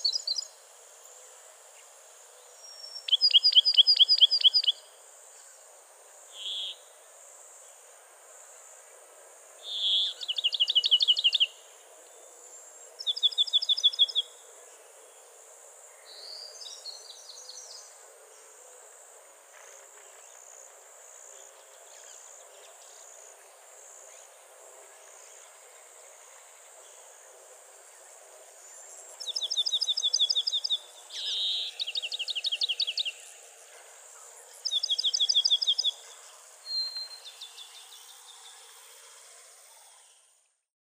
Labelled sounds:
Bachman's Sparrow (Peucaea aestivalis)